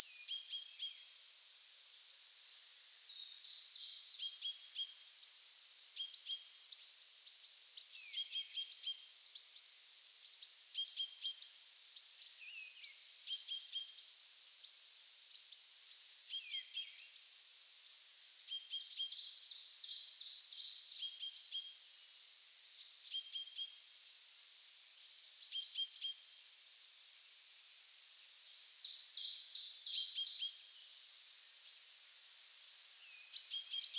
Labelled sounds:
Common Firecrest (Regulus ignicapilla)
- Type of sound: song
- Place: Arrondissement de Châtellerault (near Scorbé-Clairvaux), Vienne, Nouvelle-Aquitaine, France
- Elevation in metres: 70
- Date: 2023-04-10 11:30